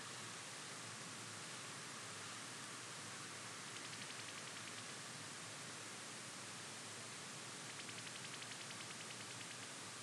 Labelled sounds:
Hazel Grouse (Tetrastes bonasia)